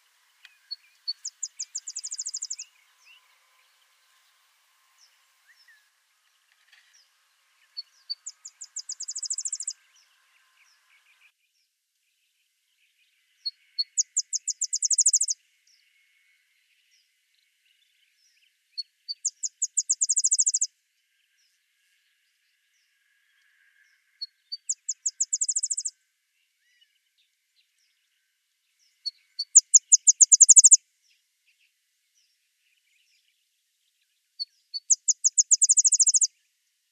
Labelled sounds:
Rufous-winged Sparrow (Peucaea carpalis)
- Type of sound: song